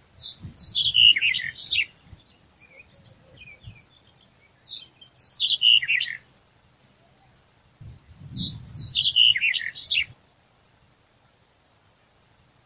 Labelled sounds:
Black-headed Bunting (Emberiza melanocephala)
- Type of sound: song